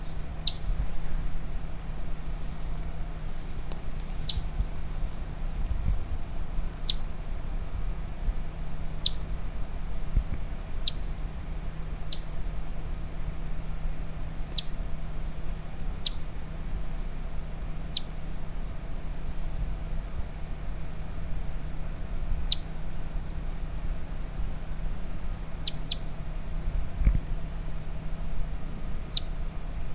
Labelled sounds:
Sedge Wren (Cistothorus stellaris)
- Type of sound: call
- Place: Peña Blanca Lake, Arizona, United States
- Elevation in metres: 1170
- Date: 2011-01-14 08:50